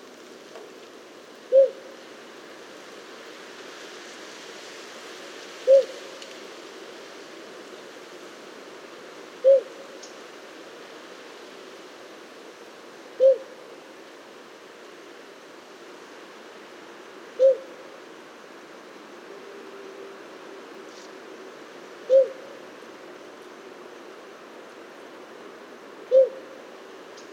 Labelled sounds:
Russet-crowned Motmot (Momotus mexicanus)
- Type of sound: call